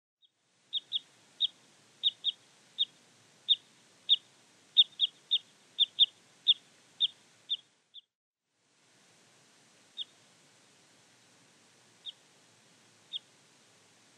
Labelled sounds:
Parrot Crossbill (Loxia pytyopsittacus)
- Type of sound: flight call
- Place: Rörmyran, Östervåla area, Uppland, Sweden
- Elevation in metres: 70
- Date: 2013-03-09 11:45
- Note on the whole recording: First the best part of the recording; followed by entire fragment with bird slowly approaching. Same bird as on XC124560